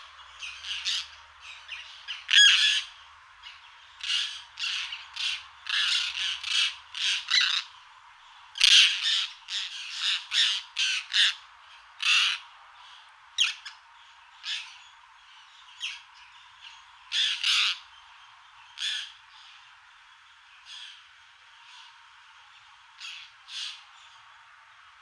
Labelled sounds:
Roseate Tern (Sterna dougallii)
- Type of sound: flight call